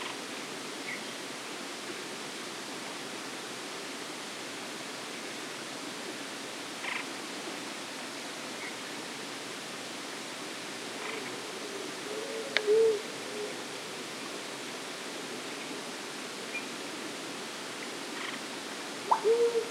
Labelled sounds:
Little Buttonquail (Turnix velox)
- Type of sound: song